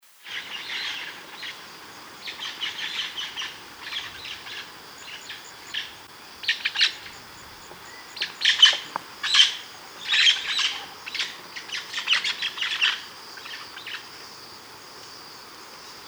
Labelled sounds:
Scaly-headed Parrot (Pionus maximiliani)
- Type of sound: flight call
- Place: Parque Nacional da Serra do Cipó. Rio Cipó, Brazil
- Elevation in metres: 800
- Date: 1999-12-15 15:18
- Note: gallery forest along Rio Cipó - flock of about 16 birds